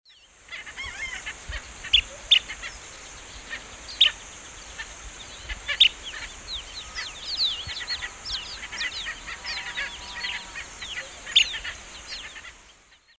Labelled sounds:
Collared Plover (Charadrius collaris)
- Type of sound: call, calls
- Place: Orellana: river island at Añangu, Ecuador
- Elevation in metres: 220